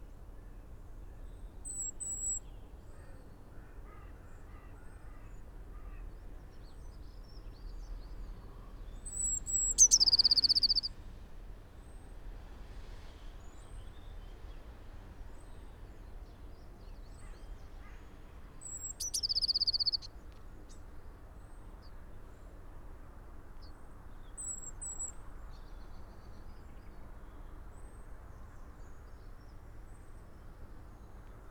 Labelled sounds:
Eurasian Blue Tit (Cyanistes caeruleus)